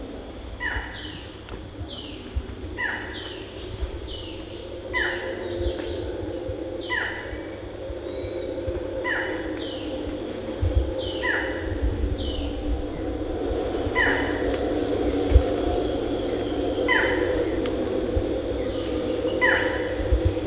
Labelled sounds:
Barred Forest Falcon (Micrastur ruficollis)
- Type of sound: call
- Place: Cocha Cashu Biological Station, Manu National Park, Peru
- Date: 2001-09-08
- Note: series of calls. Habitat: Evergreen lowland forest, Flood plain forest. Ref: CC6B221